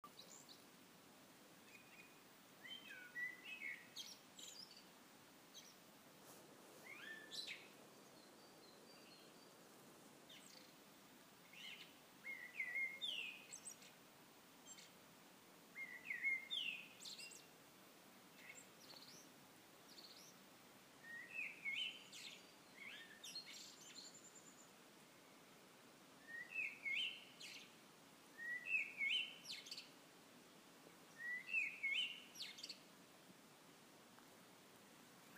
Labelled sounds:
Common Blackbird (Turdus merula)
- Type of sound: song
- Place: Fie' allo Sciliar, Provincia di Bolzano - Alto Adige, Trentino-Alto Adige, Italy
- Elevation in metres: 1000
- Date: 2016-04-21 16:30
- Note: I noticed that song was far different from the one I usually hear in my home region (Liguria). That bird was a wild one, inhabiting an unspoiled habitat, while the blackbirds I usually hear in Liguria are mainly urbanized ones